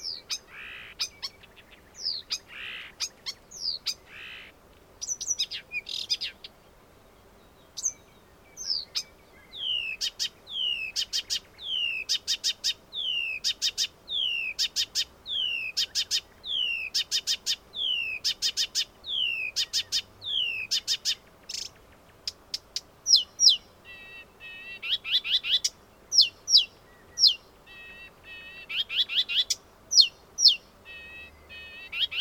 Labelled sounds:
Blyth's Reed Warbler (Acrocephalus dumetorum)
- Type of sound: song